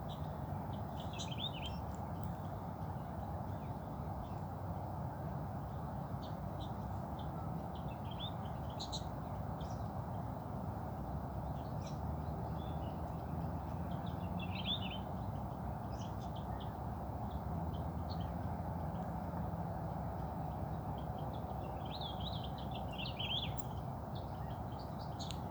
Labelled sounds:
Weebill (Smicrornis brevirostris)
- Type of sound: song
- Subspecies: flavescens
- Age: adult
- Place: Hidden Valley, City of Darwin, Northern Territory, Australia
- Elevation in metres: 30
- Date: 2023-08-04 07:27
- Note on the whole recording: vocalisations of small flock feeding in treetops